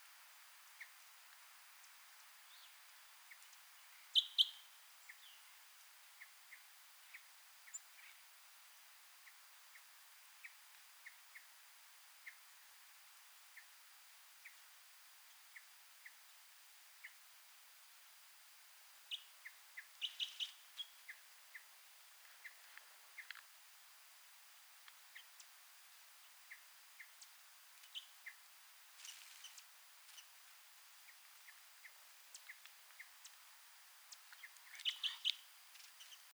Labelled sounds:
Red Crossbill (Loxia curvirostra)